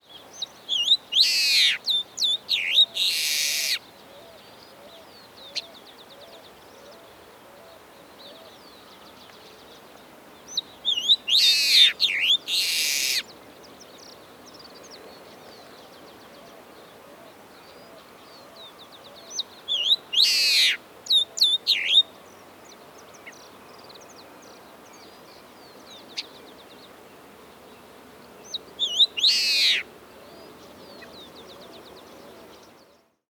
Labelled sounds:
Long-tailed Meadowlark (Leistes loyca)
- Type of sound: song
- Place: Bahía Blanca, Buenos Aires, Argentina
- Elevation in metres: 80
- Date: 2015-02-27 07:00
- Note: The recording was made using a TASCAM DR100 mkii (stereo unidirectional built-in mics) and has only been normalized. The individual was singing while posed on a fence post in a rural environment beside a road with low traffic. Grasslands and pastures represented the dominant vegetation type. There was a small stands of trees (pines, eucalyptus) in a distant farm